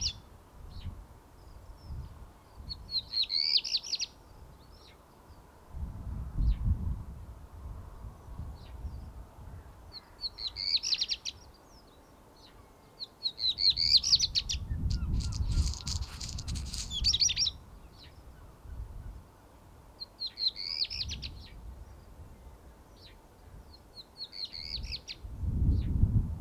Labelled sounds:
Black Redstart (Phoenicurus ochruros)